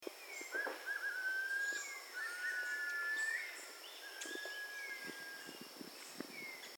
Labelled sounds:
Western Striolated Puffbird (Nystalus obamai)
- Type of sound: song
- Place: Ridge about 40-50km from Atalaya by road., Peru
- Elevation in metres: 1100
- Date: 2013-09-26 06:53
- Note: High-pass <300Hz, volume up